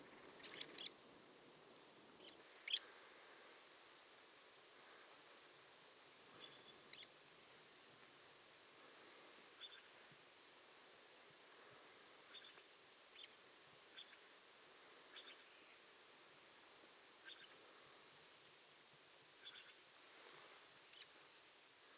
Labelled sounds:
Water Pipit (Anthus spinoletta)
- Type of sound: flight call
- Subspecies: blakistoni
- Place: Chandmani, Khovd, Mongolia
- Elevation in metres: 3400
- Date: 2022-08-28 10:00